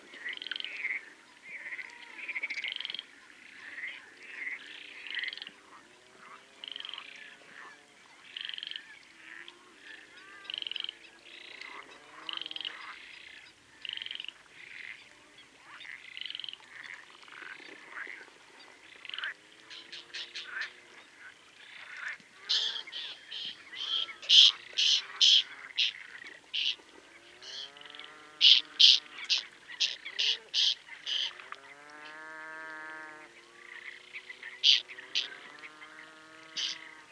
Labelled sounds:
Baillon's Crake (Zapornia pusilla)
- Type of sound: alarm call, song
- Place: Saint-Joachim, Loire-Atlantique, Pays de la Loire, France
- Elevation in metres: 0
- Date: 2019-06-09 01:00